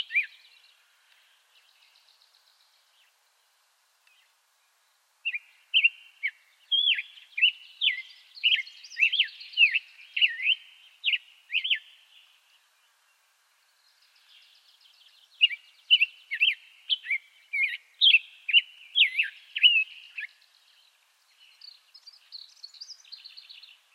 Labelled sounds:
Hepatic Tanager (Piranga hepatica)
- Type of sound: song